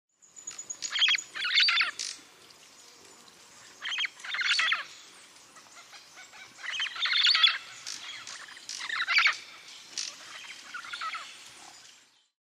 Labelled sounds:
Scaly-naped Amazon (Amazona mercenarius)
- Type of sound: call
- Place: Piedra del Amor, Huila, Colombia
- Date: 2021-11-16 08:00